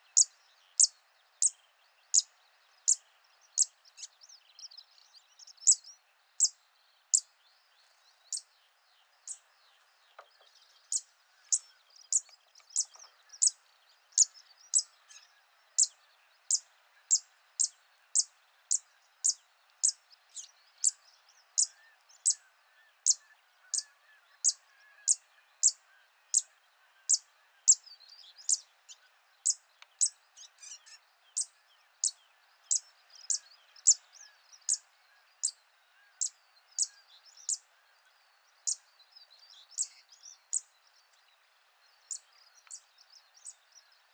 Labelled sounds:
Zitting Cisticola (Cisticola juncidis)